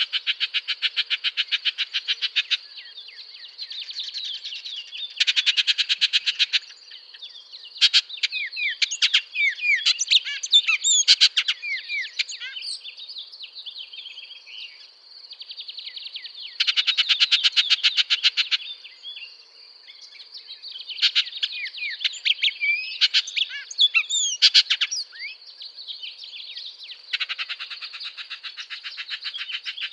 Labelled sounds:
Bullock's Oriole (Icterus bullockii)